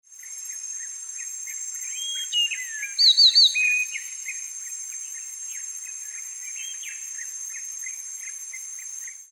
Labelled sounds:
Mountain Yellow Warbler (Iduna similis)
- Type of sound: song
- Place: Ruhija, Bwindi Impenetrable Forest, Kisoro, Western Region, Uganda
- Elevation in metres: 2400
- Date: 2015-02-27 17:08
- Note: Singing once close to nest. Habitat: primary montane forest